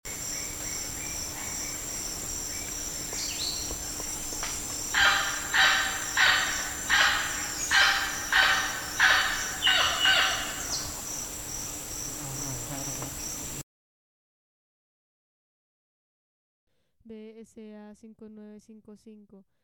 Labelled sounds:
Southern Mealy Amazon (Amazona farinosa)
- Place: PNN Chiribiquete, cunaré- Amú, Colombia
- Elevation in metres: 350
- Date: 2001-01-02